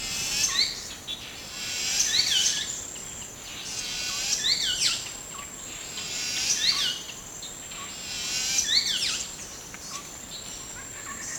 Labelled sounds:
Red-crowned Malimbe (Malimbus coronatus)
- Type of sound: call
- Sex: male
- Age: adult
- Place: Djomo, Bayanga, Sangha-Mbare, Central African Republic
- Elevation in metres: 380
- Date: 2021-03-06 11:00
- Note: A very excited and teritorial bird... repeated call... interaction with another pair of birds before and after this recording